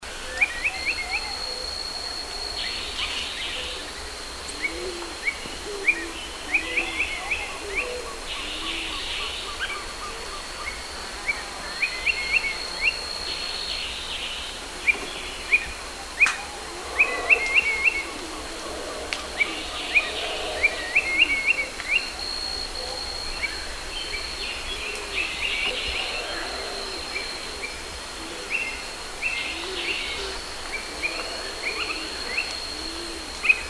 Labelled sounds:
Bright-rumped Attila (Attila spadiceus)
- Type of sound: song
- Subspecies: flammulatus
- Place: Tikal National Park, old airstrip, Peten, Guatemala
- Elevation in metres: 240
- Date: 2013-03-11 07:30
- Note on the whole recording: Singing from the canopy along the old airstrip